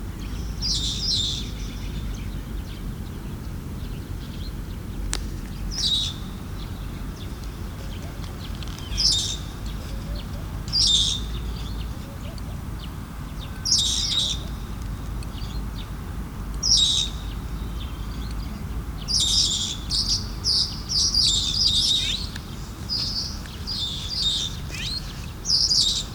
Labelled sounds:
Senegal Parrot (Poicephalus senegalus)
- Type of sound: call
- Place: University Campus, Maiduguri, Borno, Nigeria
- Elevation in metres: 340
- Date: 2020-09-03 16:30